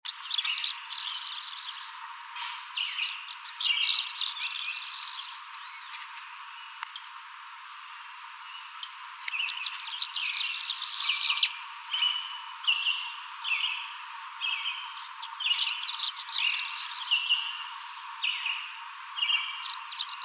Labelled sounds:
Blue-and-white Swallow (Pygochelidon cyanoleuca)
- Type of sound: call, song
- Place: Conjunto Residencial Altos de San Jorge, Florencia, Caquetá, Colombia
- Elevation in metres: 360
- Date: 2022-01-20 08:00